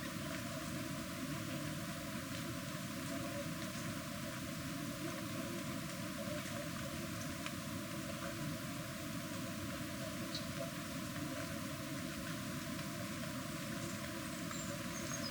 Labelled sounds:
Common Blackbird (Turdus merula)